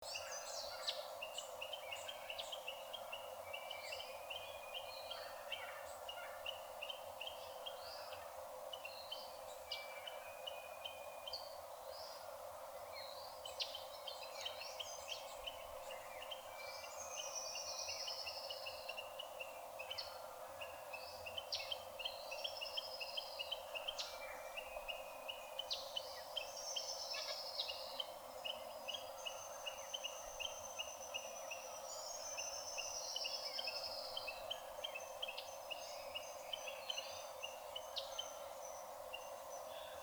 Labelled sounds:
Eared Pygmy Tyrant (Myiornis auricularis)
- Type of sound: call
- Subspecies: auricularis
- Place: Monte Alegre, Telêmaco Borba, Paraná, Brazil
- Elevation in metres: 850
- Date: 2013-07-13 07:00